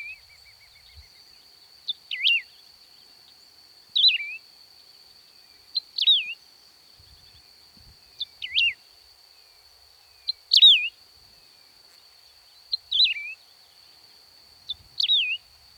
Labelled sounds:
Wedge-tailed Grass Finch (Emberizoides herbicola)
- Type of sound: song